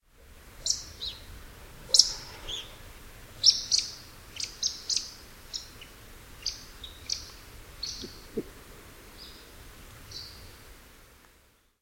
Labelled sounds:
Eurasian Woodcock (Scolopax rusticola)
- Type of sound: song
- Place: Sallaajärvi, Jyväskylä, Central Finland, Finland
- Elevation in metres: 160
- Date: 2009-05-21 07:00